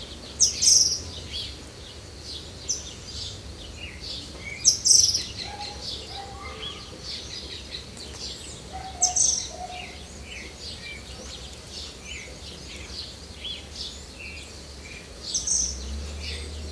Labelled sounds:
White-throated Kingbird (Tyrannus albogularis)
- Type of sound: call
- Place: Carrancas, Minas Gerais, Brazil
- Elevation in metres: 1100
- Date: 2021-11-18 16:50